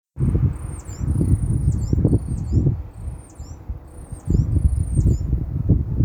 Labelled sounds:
Coal Tit (Periparus ater)
- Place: Castell de Torre del Baró (near Barcelona), Barcelona, Catalunya, Spain
- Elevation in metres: 220
- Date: 2022-08-23 15:29
- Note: • Not significantly modified (just edited to eliminate silent fragment) • On branches of stone pine (Pinus pinea), mostly in a perpendicular position to the branch • Solitary, moving rapidly from branch to branch, fast movement of wings when flyring • Most probably a Passeriformes, whitish gray belly, darker wings, black-feathered throat, black beak and black feathers in top of its head and around its eyes (all this black colorations of the head connected) • Windy weather